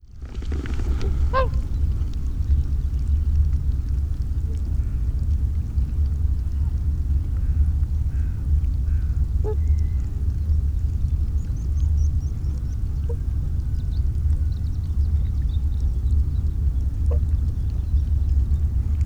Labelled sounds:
Whooper Swan (Cygnus cygnus)
- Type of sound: alarm call, call
- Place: les Vardennes (near Saint-Marcouf), Manche, Normandy, France
- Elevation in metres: 0
- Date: 2024-03-06 11:14
- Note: Along the road, with two Bewick's swan